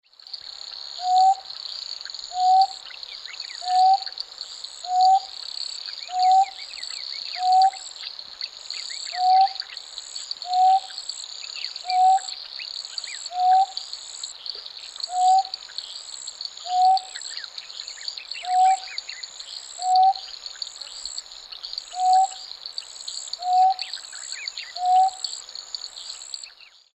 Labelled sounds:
Red-chested Flufftail (Sarothrura rufa)
- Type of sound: song
- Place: Mutinondo Wilderness area, Northern Province, Zambia
- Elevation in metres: 1500
- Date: 2021-02-25 00:00